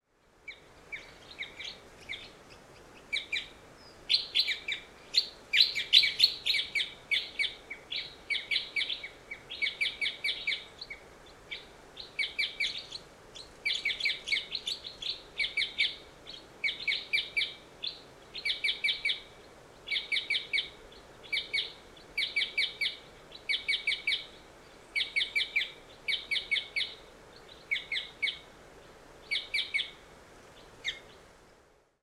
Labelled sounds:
Red Crossbill (Loxia curvirostra)
- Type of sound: excitement call
- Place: Norum, Robertsfors Ö, Robertsfors Municipality, Västerbottens län, Sweden
- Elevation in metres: 0
- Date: 2023-10-18 10:00
- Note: SNR 43dB (ISO/ITU). Call type N4/C